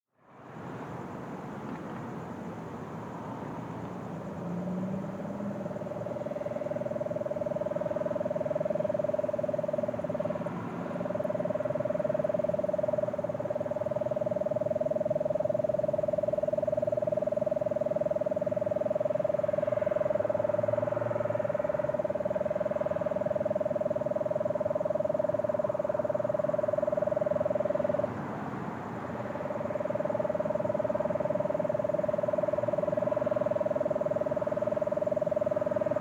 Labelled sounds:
Lesser Nighthawk (Chordeiles acutipennis)
- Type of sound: song
- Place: Phoenix, Maricopa County, Arizona, United States
- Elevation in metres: 400
- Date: 2020-04-23 20:30